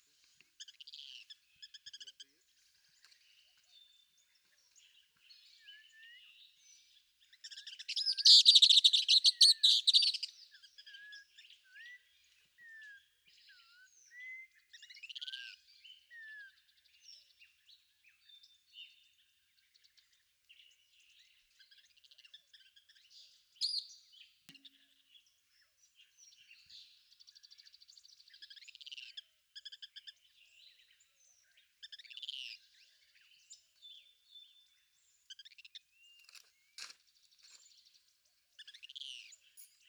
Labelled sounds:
Thick-billed Kingbird (Tyrannus crassirostris)
- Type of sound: call
- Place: San Pablo Etla, San Pablo Etla, Oaxaca, Mexico
- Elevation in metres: 1800
- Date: 2021-03-12 07:30